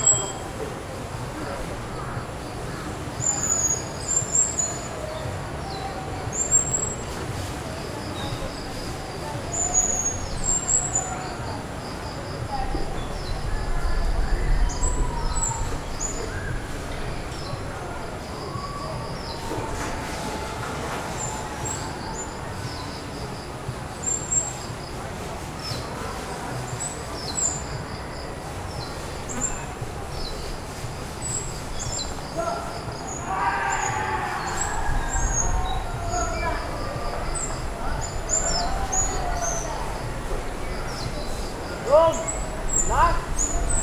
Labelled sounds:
Guaiabero (Bolbopsittacus lunulatus)
- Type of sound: song